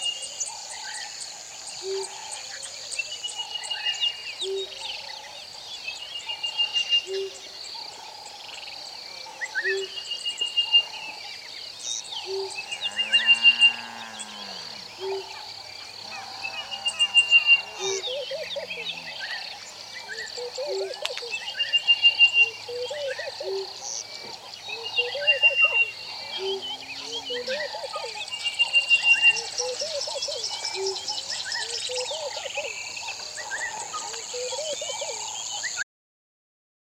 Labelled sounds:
Streaky-breasted Flufftail (Sarothrura boehmi)
- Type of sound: song